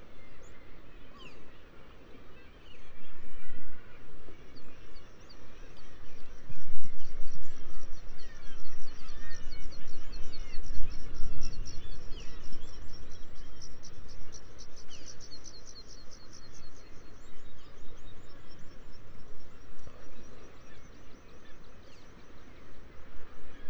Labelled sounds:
European Rock Pipit (Anthus petrosus)
- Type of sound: song
- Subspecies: petrosus
- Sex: male
- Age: adult
- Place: Tory Island, County Donegal, County Donegal, Ireland
- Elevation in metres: 10
- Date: 2023-06-17 06:30